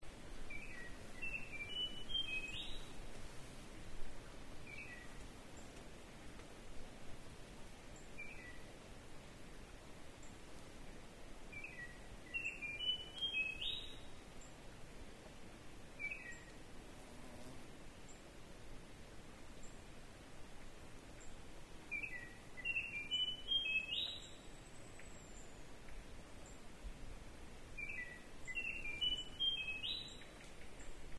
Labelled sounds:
Munchique Wood Wren (Henicorhina negreti)
- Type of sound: call, song
- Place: Reserva Natural Mesenia - Paramillo, Colombia
- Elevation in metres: 2385
- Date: 2013-07-12 11:00